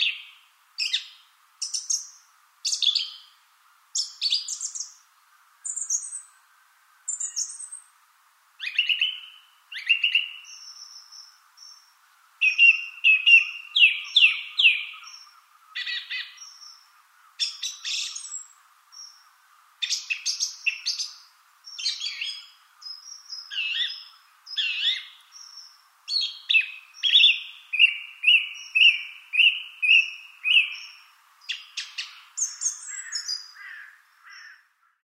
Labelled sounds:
Song Thrush (Turdus philomelos)
- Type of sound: song